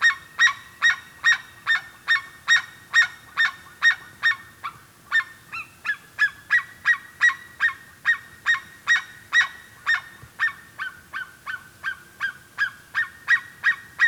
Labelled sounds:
Band-tailed Guan (Penelope argyrotis)
- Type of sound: call